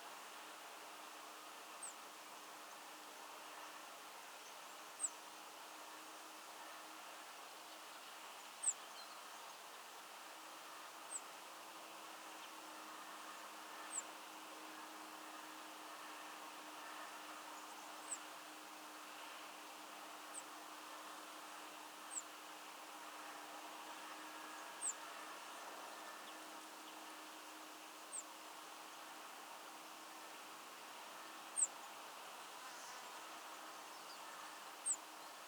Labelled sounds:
Rock Bunting (Emberiza cia)